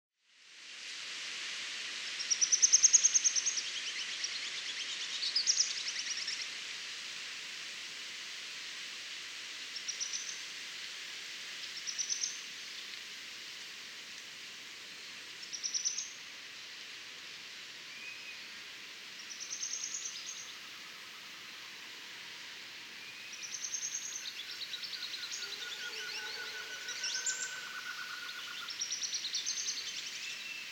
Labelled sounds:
Plain Xenops (Xenops minutus)
- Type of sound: song
- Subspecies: ridgwayi
- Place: Fort Sherman - San Lorenzo road, Panama
- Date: 2015-03-06 09:00